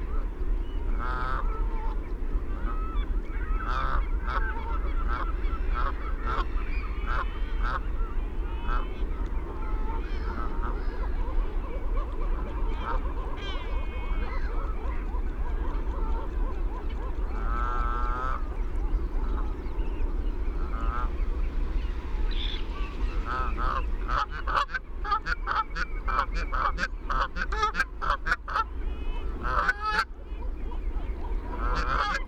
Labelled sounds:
Canada Goose (Branta canadensis)
- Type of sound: call